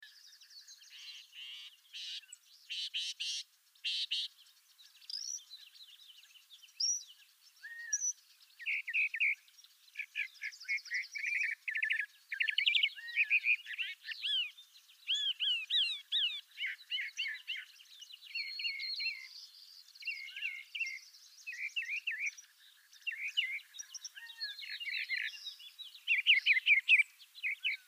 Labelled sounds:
Northern Mockingbird (Mimus polyglottos)
- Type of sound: song
- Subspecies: polyglottos
- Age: adult
- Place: Silver Creek, Perilla Mountains, Cochise County, Arizona, United States
- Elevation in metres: 1300
- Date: 2020-04-01 09:13
- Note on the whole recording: singing from an exposed perch on top of a 12 m broken-off cottonwood, then briefly from the top of a short, live cottonwood, then much farther off; interval shortened at 1:27, then from the top of a 15 m cottonwood tree on leafless branches; imitations incl., e.g., Crissal Thrasher (1:05, 2:23), W Scrub-Jay (1:06); Curve-billed Thrasher (13:49), Cassin's Kingbird, Loggerhead Shrike, American Kestrel, Cardinalis sinuatus, Western Kingbird, Melozone aberti (? 7:06, 11:33), Colaptes auratus